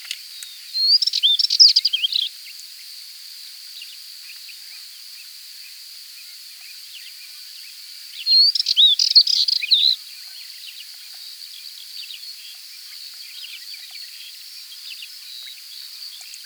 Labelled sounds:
Spectacled Warbler (Curruca conspicillata)
- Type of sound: song
- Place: Saintes-Maries-de-la-Mer, Bouches-du-Rhône, Provence-Alpes-Côte d'Azur, France
- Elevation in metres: 0
- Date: 2017-05-26 20:00